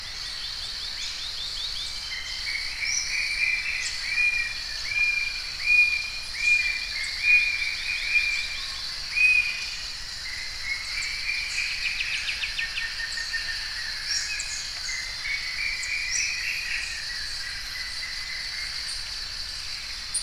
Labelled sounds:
Coppery-chested Jacamar (Galbula pastazae)
- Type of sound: song
- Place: Sumaco road, Napo, Ecuador
- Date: 2006-02-15 08:00
- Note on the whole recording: ID certainty 100%. (Archiv. tape 192 side A track 8 seq. A)